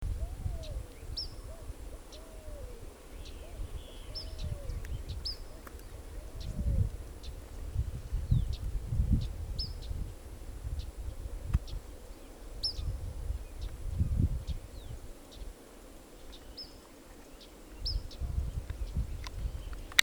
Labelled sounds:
Vermilion Flycatcher (Pyrocephalus obscurus)
- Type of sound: call
- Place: Gracias a Dios Department, Honduras
- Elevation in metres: 60
- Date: 2017-04-04 09:00